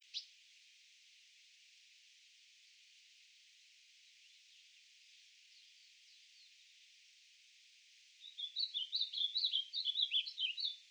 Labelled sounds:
Ultramarine Grosbeak (Cyanoloxia brissonii)
- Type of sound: song
- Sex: male
- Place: Reserva Natural La Montaña del Ocaso, Quimbaya, Quindío, Colombia
- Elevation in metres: 1000
- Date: 2010-04-23 10:30
- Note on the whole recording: Ref: OCA118. Macho percado en arbusto en borde de bosque